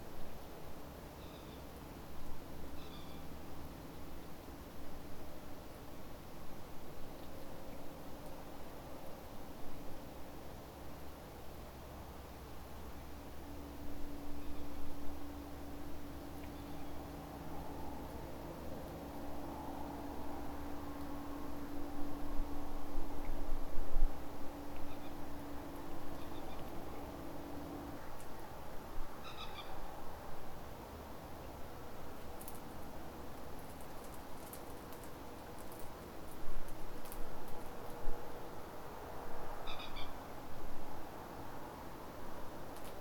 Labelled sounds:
Common Moorhen (Gallinula chloropus)
- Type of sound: nocturnal flight call
- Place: Clevedon, North Somerset, England, United Kingdom
- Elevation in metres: 10
- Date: 2020-05-26 01:43